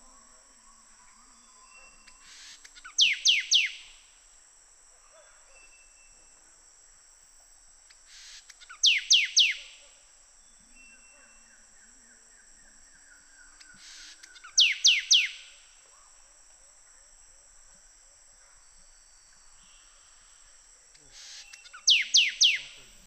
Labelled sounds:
Sooty Thicket Fantail (Rhipidura threnothorax)
- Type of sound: song